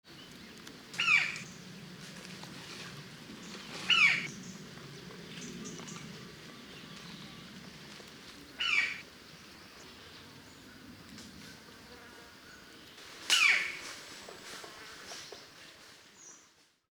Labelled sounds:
White-bellied Woodpecker (Dryocopus javensis)
- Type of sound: call
- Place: Prey Veng, Preah Vihear, Cambodia
- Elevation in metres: 90
- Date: 2012-12-27 10:40